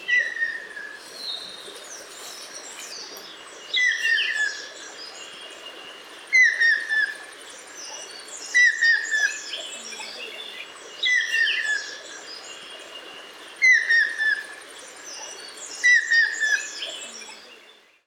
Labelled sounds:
Stork-billed Kingfisher (Pelargopsis capensis)
- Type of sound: call
- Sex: male
- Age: adult
- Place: Aralam Wildlife Sanctuary, India
- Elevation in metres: 100
- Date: 2023-03-12 17:30